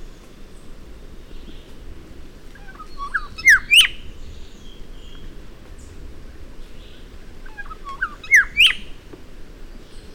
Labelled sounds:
Golden-winged Cacique (Cacicus chrysopterus)
- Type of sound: song